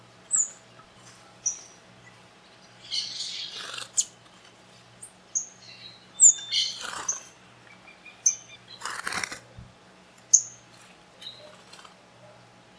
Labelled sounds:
Burnished-buff Tanager (Stilpnia cayana)
- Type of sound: call, song
- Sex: male
- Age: adult
- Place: Reserva do Setor Sítio de Recreio Caraíbas-Goiânia, Goiás, Brazil
- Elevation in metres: 750
- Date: 2021-04-07 9:08